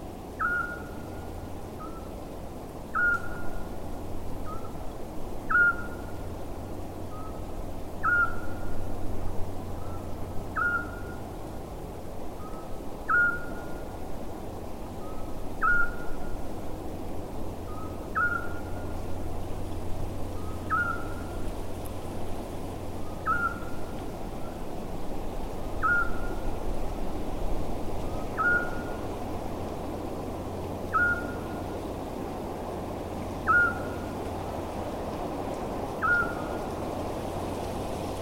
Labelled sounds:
Eurasian Scops Owl (Otus scops)
- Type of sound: song